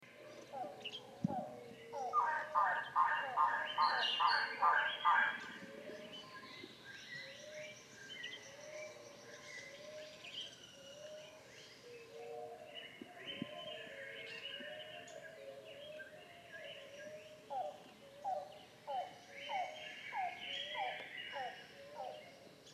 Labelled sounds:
Yellow-billed Cuckoo (Coccyzus americanus)
- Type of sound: song
- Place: Minas Nuevas, Álamos, Sonora, Mexico
- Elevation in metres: 400
- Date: 2019-07-22 06:27